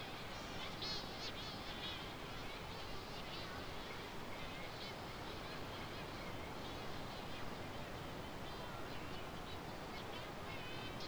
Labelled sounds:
Cory's Shearwater (Calonectris borealis)